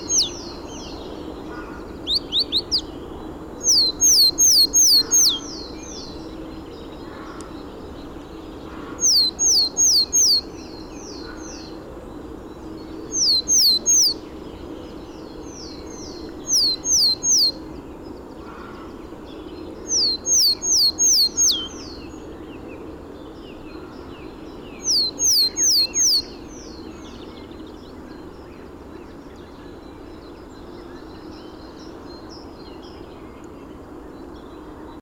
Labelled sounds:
Willow Tit (Poecile montanus)
- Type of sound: song